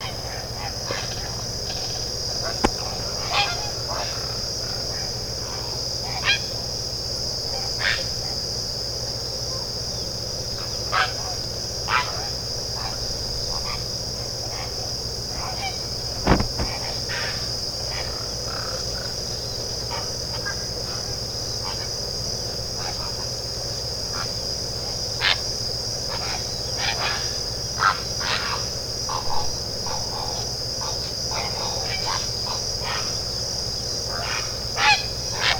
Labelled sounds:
Cocoi Heron (Ardea cocoi)
- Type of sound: call, calls at roost
- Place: Apure, Hato el Cedral, Venezuela
- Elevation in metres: 80
- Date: 1992-11-01 05:00